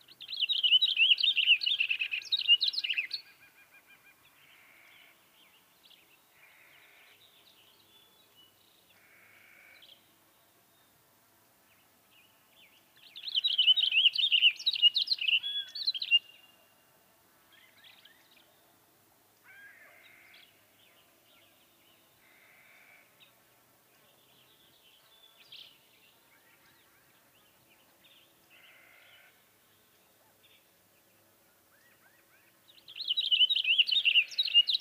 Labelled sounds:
Cassin's Finch (Haemorhous cassinii)
- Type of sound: song